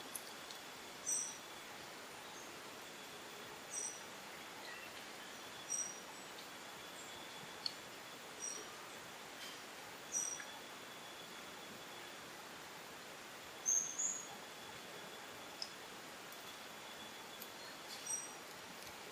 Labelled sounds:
Buff-throated Saltator (Saltator maximus)
- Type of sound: call